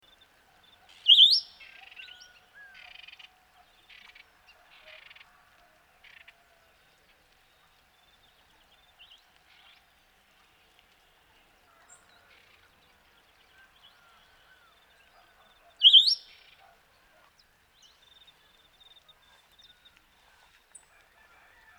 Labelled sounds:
Andean Tinamou (Nothoprocta pentlandii)
- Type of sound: song
- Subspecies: ambigua
- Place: Reserva Bosque Hanne, Utuana, Loja, Ecuador
- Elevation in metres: 2500
- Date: 2013-01-25 09:00
- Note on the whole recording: natural voclization; song from three different birds in a grassy pasture surrounded by some patches of short forest and bamboo and taller stands of pine